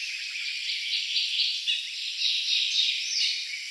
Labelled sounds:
Evergreen Forest Warbler (Bradypterus lopezi)
- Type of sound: song
- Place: Vikongwa camp and general area, Ndundulu, Udzungwa Mts, Tanzania
- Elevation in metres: 1385
- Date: 2018-11-02 09:03